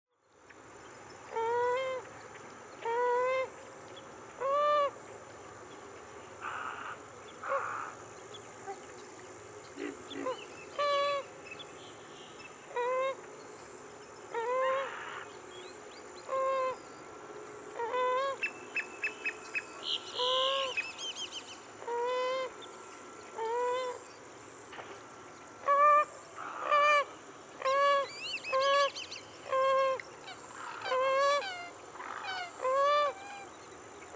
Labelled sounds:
Common Gallinule (Gallinula galeata)
- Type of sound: call
- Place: Viera Wetlands, Florida, United States
- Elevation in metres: 10
- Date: 2014-08-08 07:50